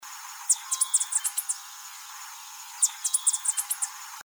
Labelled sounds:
Blue-necked Tanager (Stilpnia cyanicollis)
- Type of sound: song
- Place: Finca Getzemani, Colombia
- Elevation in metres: 1500
- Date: 2020-09-11 09:30